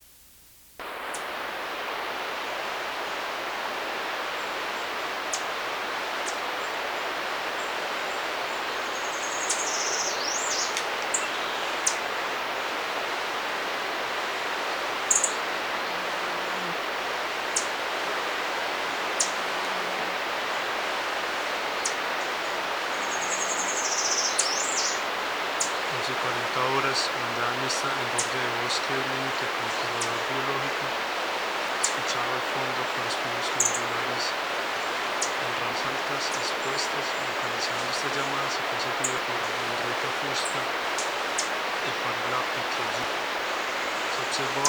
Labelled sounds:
Ashy-throated Bush Tanager (Chlorospingus canigularis)
- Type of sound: call
- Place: Parque Regional Barbas-Bremen, Filandia, Quindio. Sector Barbas, Colombia
- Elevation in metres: 1800
- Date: 2008-01-17 11:50
- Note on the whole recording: OHM022B 0305